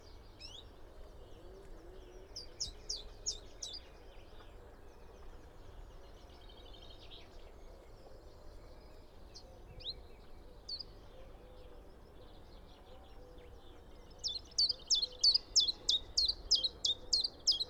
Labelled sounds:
Common Chiffchaff (Phylloscopus collybita)
- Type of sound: call, song
- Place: Ryedale District (near Helperthorpe), North Yorkshire, England, United Kingdom
- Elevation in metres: 80
- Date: 2017-04-11 07:00